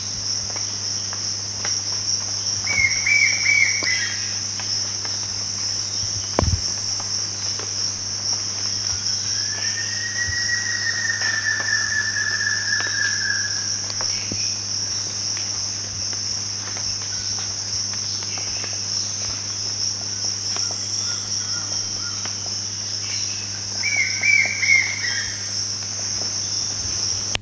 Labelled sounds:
Cream-colored Woodpecker (Celeus flavus)
- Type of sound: call
- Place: Cocha Cashu Biological Station, Manu National Park, Peru
- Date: 2001-10-06
- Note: two bursts of calling. Habitat: Evergreen lowland forest, Flood plain forest. Ref: CC12B267